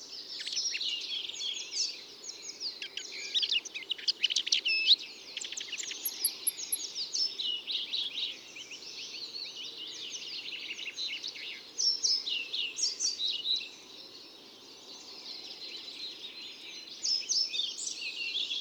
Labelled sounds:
Lesser Whitethroat (Curruca curruca)
- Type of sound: song